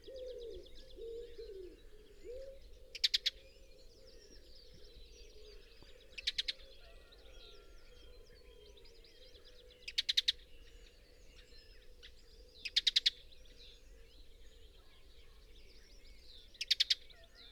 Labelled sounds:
Eurasian Tree Sparrow (Passer montanus)
- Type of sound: call